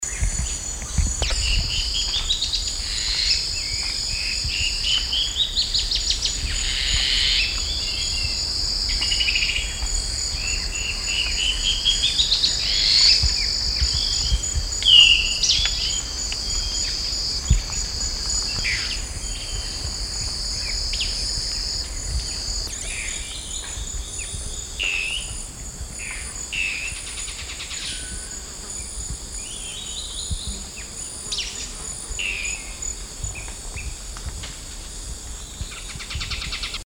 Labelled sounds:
Dusky-throated Antshrike (Thamnomanes ardesiacus)
- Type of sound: call, song
- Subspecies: ardesiacus
- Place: Orellana: 'Maxus' road km 37 (27 km SSE Pompeya), Ecuador
- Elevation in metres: 250
- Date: 1994-11-08